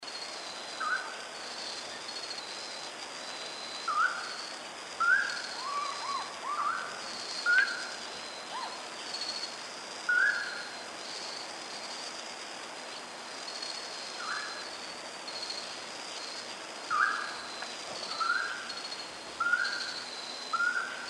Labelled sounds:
Short-tailed Nighthawk (Lurocalis semitorquatus)
- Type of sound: call, song
- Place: Estação Ecológica de Murici, Murici, Alagoas, Brazil
- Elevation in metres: 580
- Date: 2002-10-12 4:40
- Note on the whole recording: DCB 430-7